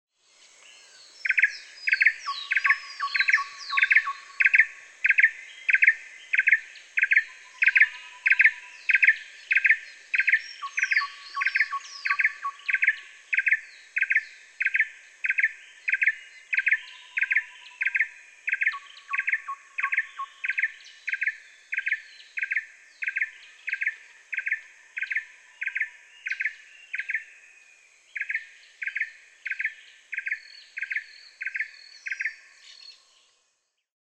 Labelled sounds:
Blue-eared Barbet (Psilopogon duvaucelii)